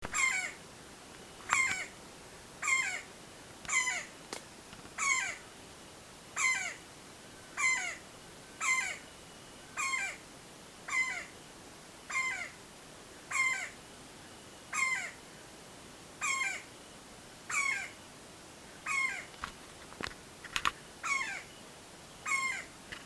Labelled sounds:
Powerful Woodpecker (Campephilus pollens)
- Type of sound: song
- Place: Mesenia Santa Ines, Andes Antioquia, Colombia
- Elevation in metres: 2700
- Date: 2014-06-14 09:00